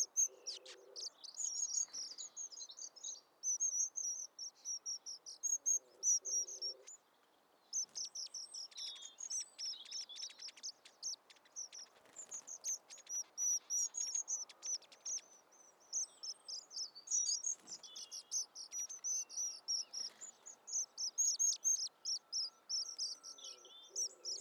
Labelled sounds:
Long-tailed Tit (Aegithalos caudatus)